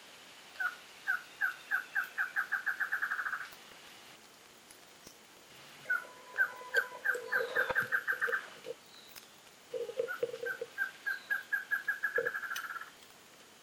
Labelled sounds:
Natterer's Slaty Antshrike (Thamnophilus stictocephalus)
- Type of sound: song
- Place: Sinop, Cascalheiras - Mato Grosso, Brazil
- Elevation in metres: 340
- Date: 2022-09-18 9:33